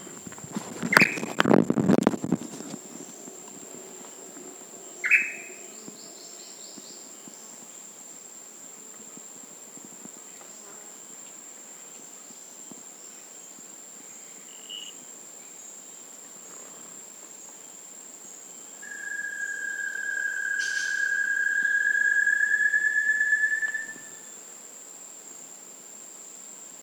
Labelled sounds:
Black-headed Antthrush (Formicarius nigricapillus)
- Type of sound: alarm call, song
- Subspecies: destructus
- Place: Manabí: Reserva Lalo Loor, stream, Ecuador
- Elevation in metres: 75
- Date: 2023-10-23 07:45